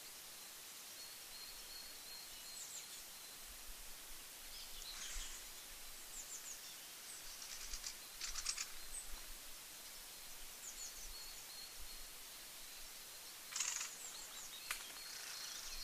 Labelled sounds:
Mistle Thrush (Turdus viscivorus)